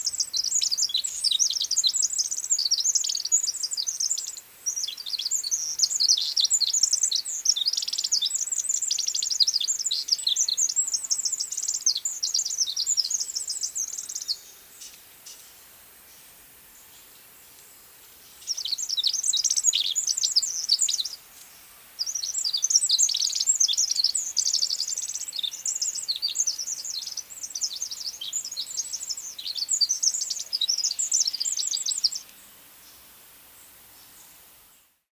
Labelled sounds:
Pacific Wren (Troglodytes pacificus)
- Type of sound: song